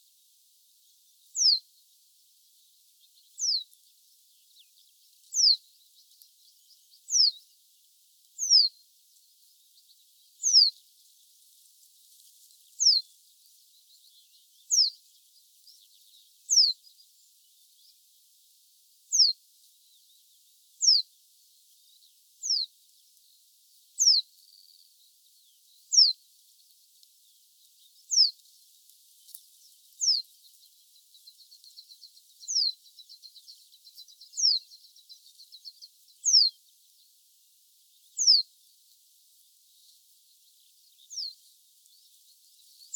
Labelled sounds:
Common Reed Bunting (Emberiza schoeniclus)
- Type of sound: call